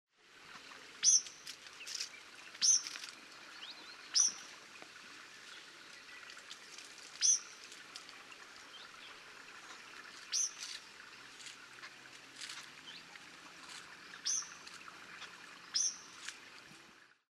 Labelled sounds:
Baglafecht Weaver (Ploceus baglafecht)
- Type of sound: call
- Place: Aliyu Amba area, Ethiopia
- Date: 2015-12-03 9:00